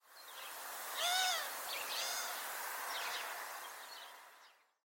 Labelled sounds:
Eurasian Collared Dove (Streptopelia decaocto)
- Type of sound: flight call
- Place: Briteiros (Santo Estêvão), Guimarães, Braga, Portugal
- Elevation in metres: 130
- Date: 2022-03-05 14:07